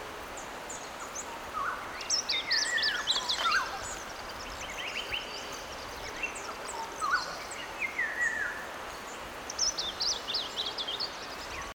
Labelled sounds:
Black Berrypecker (Melanocharis nigra)
- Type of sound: song